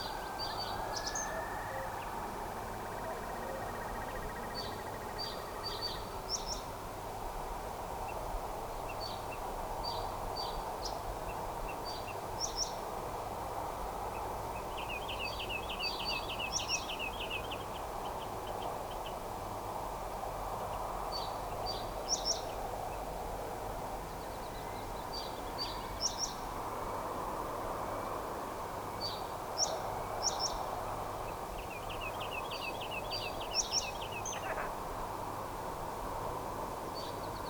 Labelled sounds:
Common Reed Bunting (Emberiza schoeniclus)
- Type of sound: song